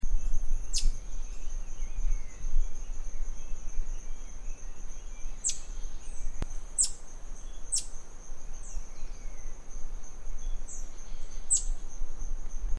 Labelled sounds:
Emerald Tanager (Tangara florida)
- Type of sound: call
- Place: Omar Torrijos N.P., El Cope, Cocle province, Panama
- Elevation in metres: 700
- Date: 2010-09-12 9:00